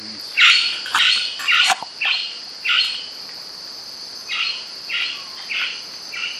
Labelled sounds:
Blue-headed Parrot (Pionus menstruus)
- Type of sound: song
- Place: Araguaína, State of Tocantins Campus UFT, Brazil
- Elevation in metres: 260
- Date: 2019-07-18 8:09